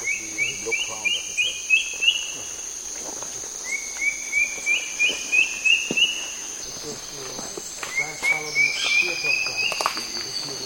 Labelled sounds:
Philippine Drongo-Cuckoo (Surniculus velutinus)
- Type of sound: song